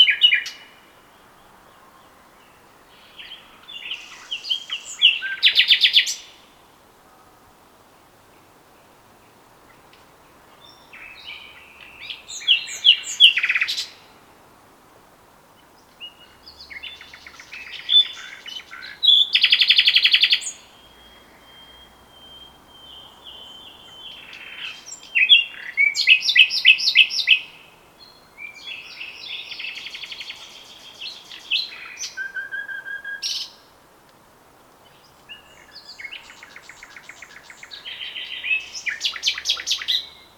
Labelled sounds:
Common Nightingale (Luscinia megarhynchos)
- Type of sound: song